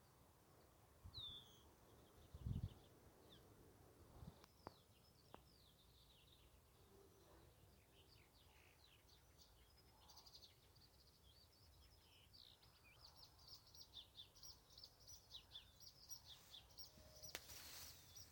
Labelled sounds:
Icterine Warbler (Hippolais icterina)
- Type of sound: song